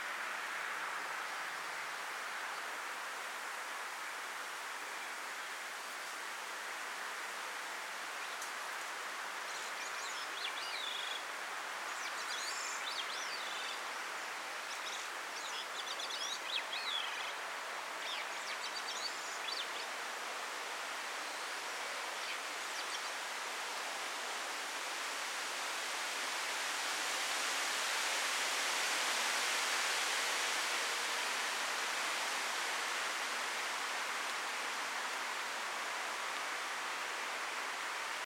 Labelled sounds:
Grey-cheeked Thrush (Catharus minimus)